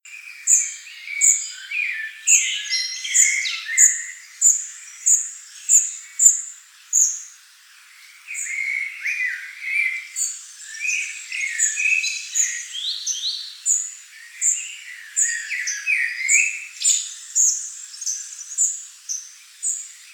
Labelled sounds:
Spotted Flycatcher (Muscicapa striata)
- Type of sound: song
- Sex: male
- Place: Berlin, Berlin, Germany
- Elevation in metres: 50
- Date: 2014-05-19 17:00
- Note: Habitat: St. Georgen cementary, lots of older leave trees, some parts of the cementary resembles pure wilderness. Recorded with HTC One smartphone with WildSpectra Mobile Pro app and Edutige ESM-010 smartphone mini-microphone. Works excellent for spontaneous recordings in the field